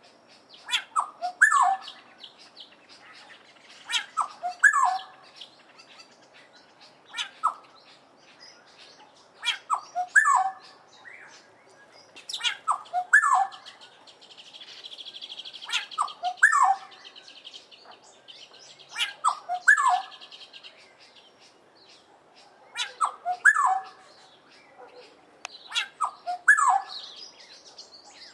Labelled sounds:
Black-headed Oriole (Oriolus larvatus)
- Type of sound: song